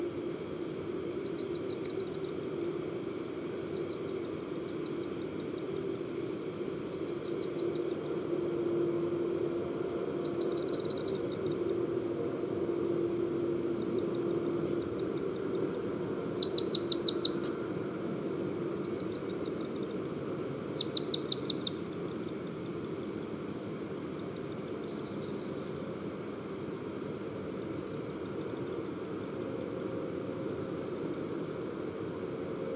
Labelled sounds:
Common Sandpiper (Actitis hypoleucos)
- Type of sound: nocturnal flight call
- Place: Ottignies-Louvain-la-Neuve, Brabant Wallon, Wallonie, Belgium
- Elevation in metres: 120
- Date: 2020-09-07 03:43